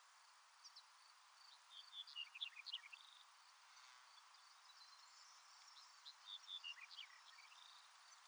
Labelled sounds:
Black-headed Bunting (Emberiza melanocephala)
- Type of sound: song
- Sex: male
- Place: Plateau de Valensole, France
- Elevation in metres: 650
- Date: 2023-06-23 19:30
- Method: in the hand